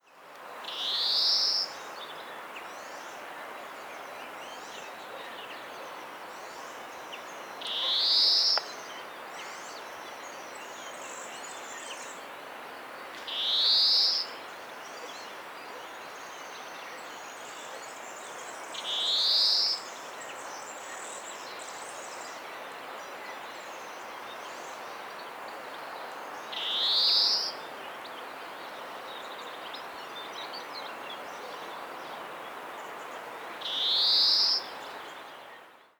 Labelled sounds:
European Greenfinch (Chloris chloris)
- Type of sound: song
- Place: Cordes-sur-Ciel, Tarn, Occitanie, France
- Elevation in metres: 260
- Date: 2017-03-11 09:30